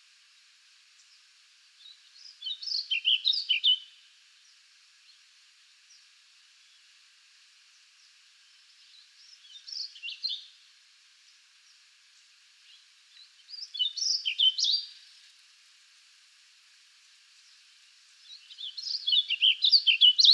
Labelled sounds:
Warbling Vireo (Vireo gilvus)
- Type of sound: song